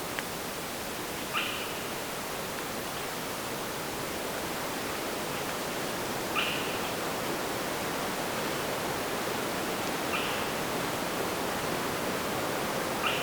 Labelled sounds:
African Goshawk (Accipiter tachiro)
- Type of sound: call